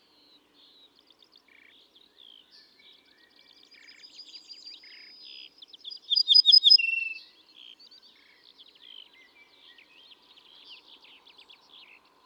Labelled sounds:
Ortolan Bunting (Emberiza hortulana)
- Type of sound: song